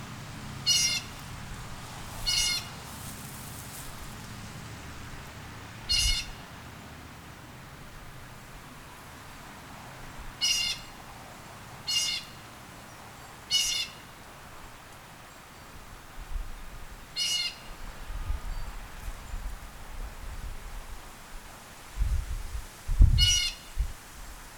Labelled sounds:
Blue Jay (Cyanocitta cristata)
- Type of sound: call